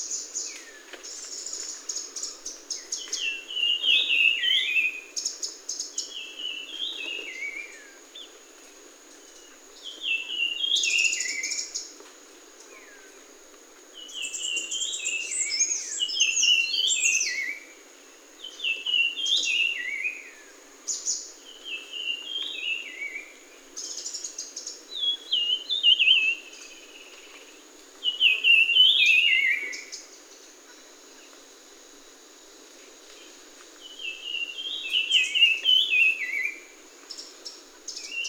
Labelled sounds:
Brown-cheeked Fulvetta (Alcippe poioicephala)
- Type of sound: call